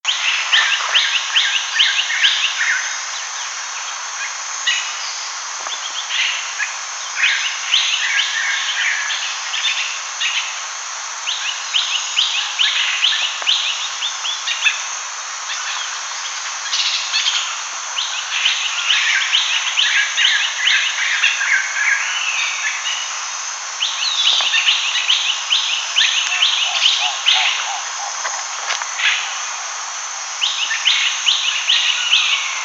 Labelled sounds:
Black-headed Apalis (Apalis melanocephala)
- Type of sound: call
- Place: Ukami Forest, Udzungwa Mts, Iringa Region, Tanzania
- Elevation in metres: 1320
- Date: 2003-02-04
- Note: Poor recording. Male calling in a feeding party - so there are a number of individuals of e.g. the Phyllastrephus flavostriatus calling nearby. It is a rhythmic 'di-dik - di-dik - di-dik' one should listen for